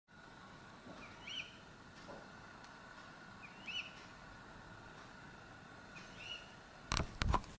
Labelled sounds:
Tawny Owl (Strix aluco)
- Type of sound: call
- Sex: female
- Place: San Vito Lo Capo (near Macari), Provincia di Trapani, Sicilia, Italy
- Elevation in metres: 70
- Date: 2016-03-09 22:05